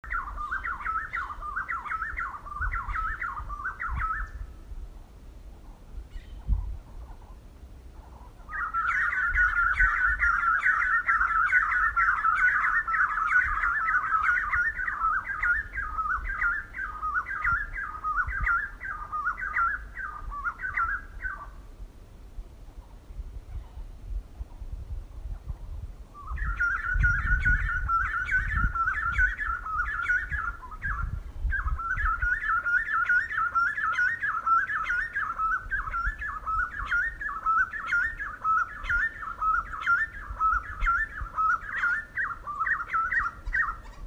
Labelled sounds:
Black-breasted Wood Quail (Odontophorus leucolaemus)
- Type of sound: song
- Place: University of Georgia, Costa Rica
- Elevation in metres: 1100
- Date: 2017-10-27 15:00